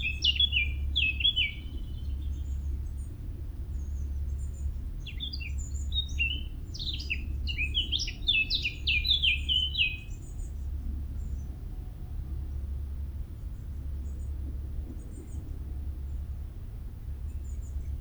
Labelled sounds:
Eurasian Blackcap (Sylvia atricapilla)
- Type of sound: song